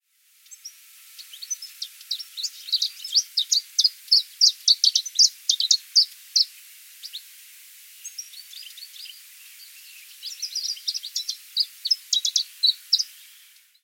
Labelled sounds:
Iberian Chiffchaff (Phylloscopus ibericus)
- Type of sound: song
- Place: Taroudant, Morocco
- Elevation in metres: 240
- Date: 2017-03-10 07:00